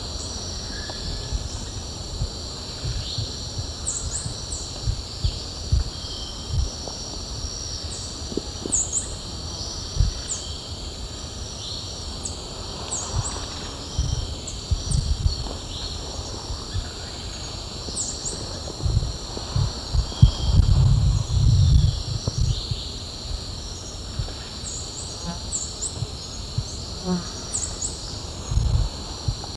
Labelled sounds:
Yellow-shouldered Grosbeak (Parkerthraustes humeralis)
- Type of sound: call